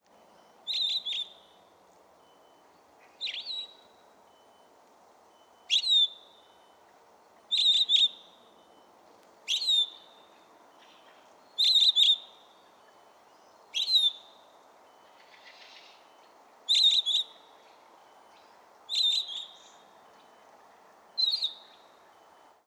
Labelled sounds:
Pine Grosbeak (Pinicola enucleator)
- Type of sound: call
- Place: Gammbåtlänningen, Västerbottens län, Sweden
- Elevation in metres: 10
- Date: 2019-10-24 08:30